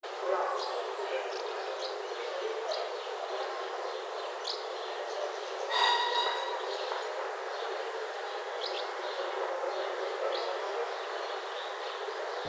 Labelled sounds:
Common Pheasant (Phasianus colchicus)
- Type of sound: song
- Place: Kiten, Primorsko, Burgas, Bulgaria
- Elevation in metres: 10
- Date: 2016-07-10 09:00